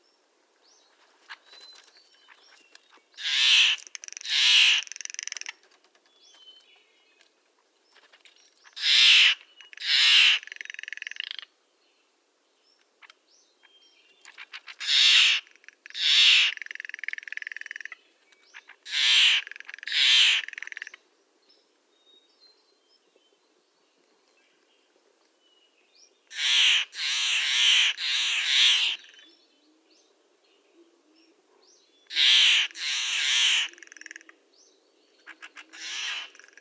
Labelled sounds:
Steller's Jay (Cyanocitta stelleri)
- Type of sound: call